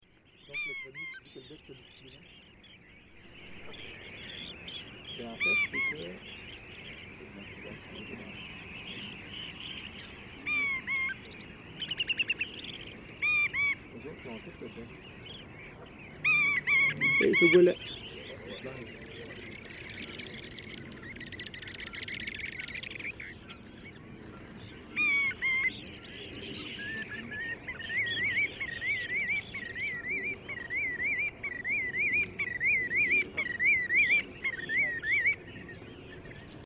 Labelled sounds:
Willet (Tringa semipalmata)
- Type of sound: song
- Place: Pelee (near Leamington), Essex County, Ontario, Canada
- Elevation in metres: 180
- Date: 2019-05-17 14:00
- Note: is that also a Willet call at the end? The long call?